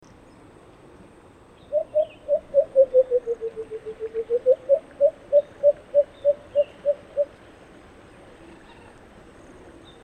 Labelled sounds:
White-browed Coucal (Centropus superciliosus)
- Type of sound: song
- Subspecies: superciliosus
- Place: Baro River, 3 km east of Gambela, Ethiopia
- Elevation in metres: 440
- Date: 2014-12-14 16:05
- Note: song from a unseen bird perched hidden in tall grassy growth along a large river